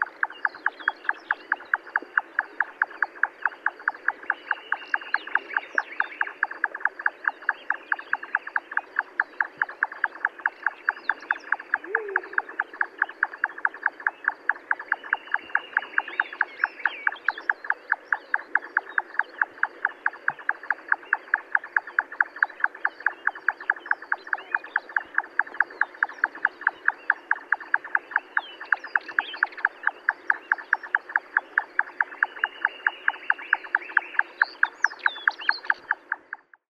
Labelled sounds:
Swamp Nightjar (Caprimulgus natalensis)
- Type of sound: song